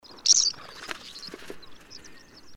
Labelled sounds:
Horned Lark (Eremophila alpestris)
- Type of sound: call
- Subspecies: brandti
- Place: Telmen Nuur, Mongolia
- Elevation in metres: 2170
- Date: 2013-05-25 21:15